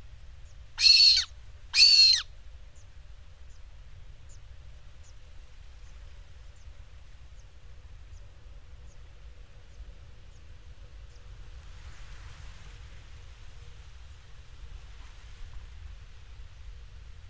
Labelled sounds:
Montagu's Harrier (Circus pygargus)
- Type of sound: call